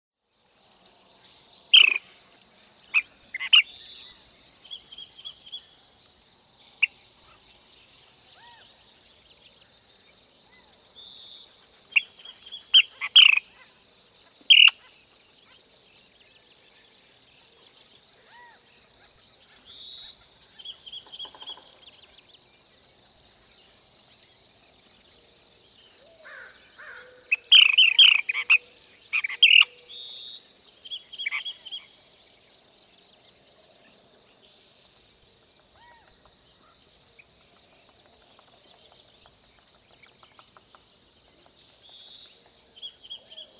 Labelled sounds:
Ash-throated Flycatcher (Myiarchus cinerascens)
- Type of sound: call
- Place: Rudnick Drive, Jamul, San Diego County, California, United States
- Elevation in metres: 700
- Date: 2020-05-10 08:00
- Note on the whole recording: pair at close range in dead tree, they both called but one did most of the calling